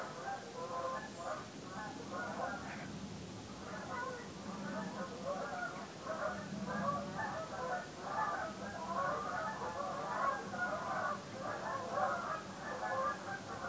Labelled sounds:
Canada Goose (Branta canadensis)
- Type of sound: call, flight call, nocturnal flight call
- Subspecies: canadensis
- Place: Knott End-on-Sea, Fylde, Lancashire, England, United Kingdom
- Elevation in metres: 0
- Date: 2019-10-05 00:54